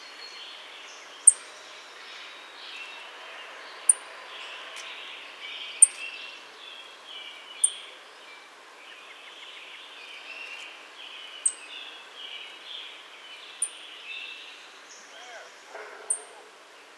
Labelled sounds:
Song Sparrow (Melospiza melodia)
- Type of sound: call
- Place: Olympia, Thurston County, Washington, United States
- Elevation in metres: 40
- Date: 2014-05-13 20:00
- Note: Skulky behavoir